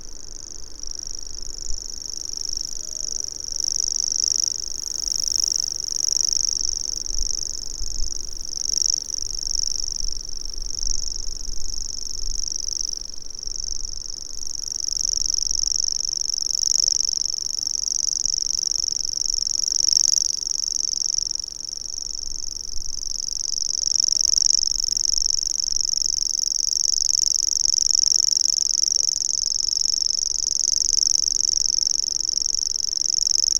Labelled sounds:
Common Grasshopper Warbler (Locustella naevia)
- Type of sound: song